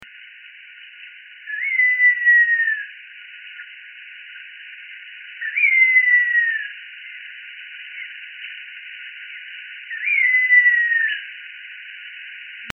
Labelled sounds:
Cinnamon Attila (Attila cinnamomeus)
- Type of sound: song
- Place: Finca San Jorge, Morelia/Caquetá, Colombia
- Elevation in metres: 240
- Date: 2020-04-12 09:00